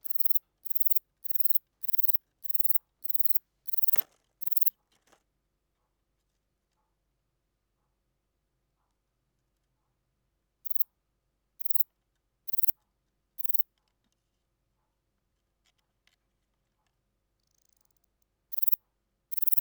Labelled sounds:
Platycleis sabulosa
- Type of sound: calling song